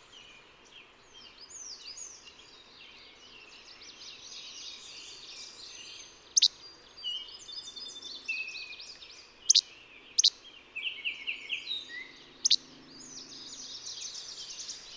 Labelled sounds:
Least Flycatcher (Empidonax minimus)
- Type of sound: song